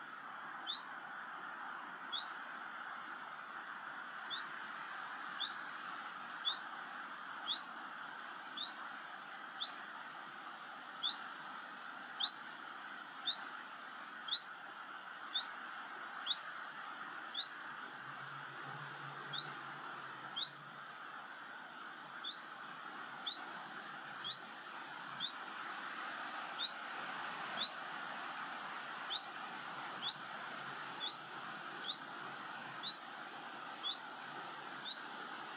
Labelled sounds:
Common Chiffchaff (Phylloscopus collybita)
- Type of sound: call